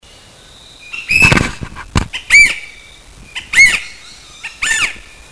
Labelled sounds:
Moustached Woodcreeper (Xiphocolaptes falcirostris)
- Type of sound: song
- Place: São Desiderio, west Bahia, Brazil
- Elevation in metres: 560
- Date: 2007-04-14 06:30